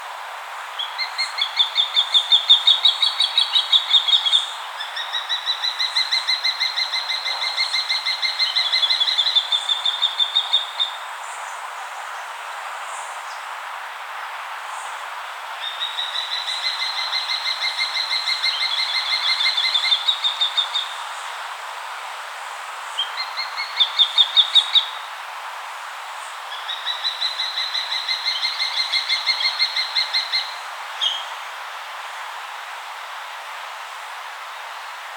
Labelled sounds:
Brown Goshawk (Accipiter fasciatus)
- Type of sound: call
- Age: juvenile
- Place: Rookwood Cemetery, Auburn City Council, New South Wales, Australia
- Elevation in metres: 40
- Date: 2017-01-16 13:00
- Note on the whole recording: Group of three birds including dependent juvenile. Rookwood Cemetery. Traffic noise in background